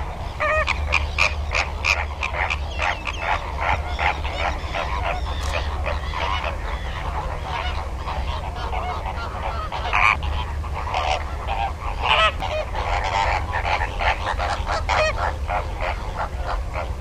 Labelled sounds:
Greater Flamingo (Phoenicopterus roseus)
- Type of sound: call